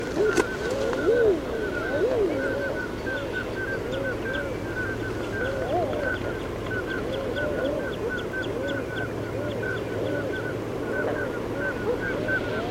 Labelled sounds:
Common Scoter (Melanitta nigra)
- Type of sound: call, song
- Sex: female, male
- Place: Straumsbukta, Norway
- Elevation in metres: 0
- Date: 2014-05-23 06:30
- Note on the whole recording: H6 telinga stereo Flock of 220 birds minimum